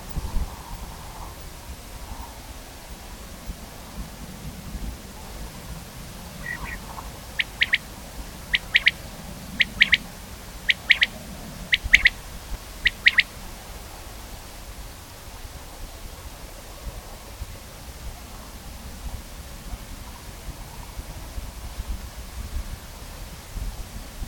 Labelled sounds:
Common Quail (Coturnix coturnix)